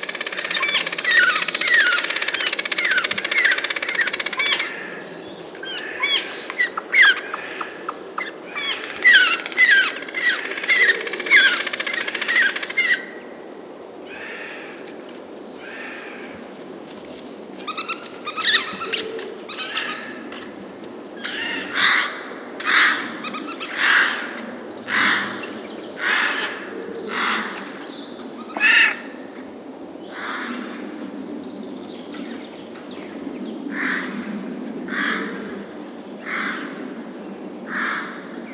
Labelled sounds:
Eurasian Jay (Garrulus glandarius)
- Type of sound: call